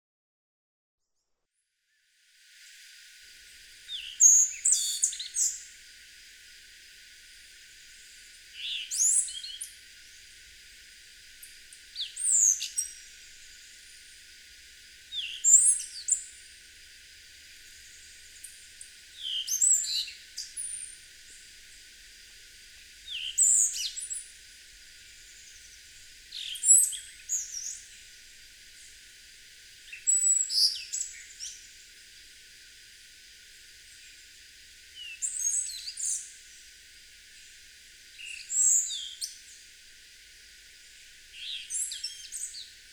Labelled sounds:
Rufous-brown Solitaire (Cichlopsis leucogenys)
- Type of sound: song
- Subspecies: leucogenys
- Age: adult
- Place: RPPN Serra Bonita, Camacan-BA, Bahia, Brazil
- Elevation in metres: 800
- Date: 2020-09-04 09:20